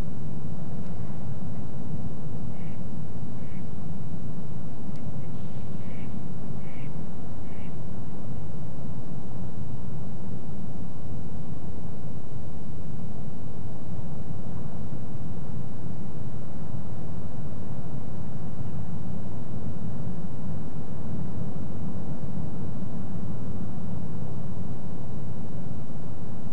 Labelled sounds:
Mallard (Anas platyrhynchos)
- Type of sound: nocturnal flight call